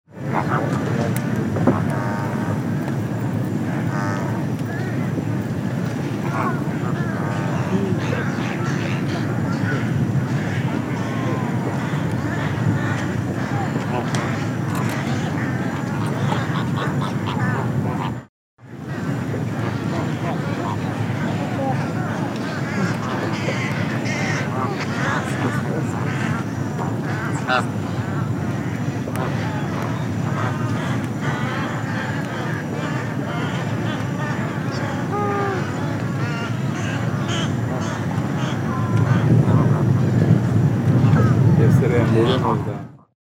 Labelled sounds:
Scarlet Ibis (Eudocimus ruber)
- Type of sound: flight call
- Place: Caroni Swamp, Trinidad & Tobago
- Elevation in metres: 10
- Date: 2019-02-21 17:30
- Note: Vocalizations (the higher groans) from several individuals as they came in to evening roost and jostled for perches in mangroves amid red mangrove swamp. Flamingos honking in foreground